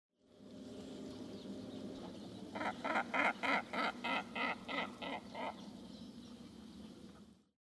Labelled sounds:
Glossy Ibis (Plegadis falcinellus)
- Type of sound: flight call
- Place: Viera Wetlands, Florida, United States
- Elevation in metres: 10
- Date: 2013-06-07 11:28
- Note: called in flight